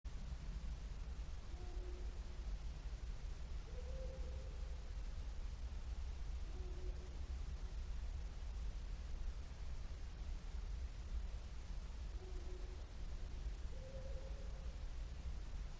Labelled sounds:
Eurasian Eagle-Owl (Bubo bubo)
- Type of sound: song
- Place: Jankovice, Uherské Hradiště, Zlínský kraj
- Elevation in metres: 300
- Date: 2021-11-12 18:30